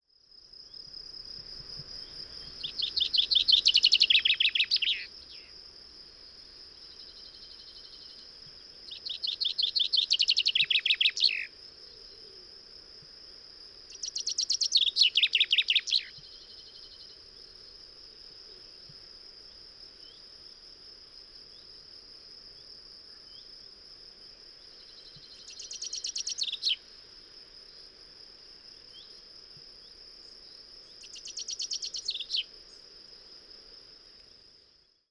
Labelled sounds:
Common Chaffinch (Fringilla coelebs)
- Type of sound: song
- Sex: male
- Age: adult
- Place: El Barco de Ávila - Piedrahíta (Alto Tormes y Valle del Corneja) (near Hoyos del Espino), Ávila, Castile and León, Spain
- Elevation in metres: 1400
- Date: 2022-05-23 18:00
- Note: Bird perched on a pinus tree. Habitat: Pinus sylvestris forest